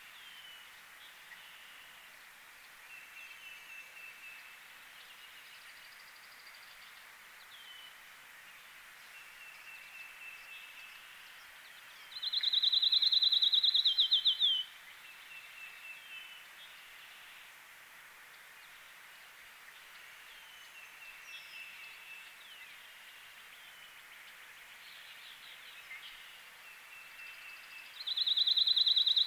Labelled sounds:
Field Sparrow (Spizella pusilla)
- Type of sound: song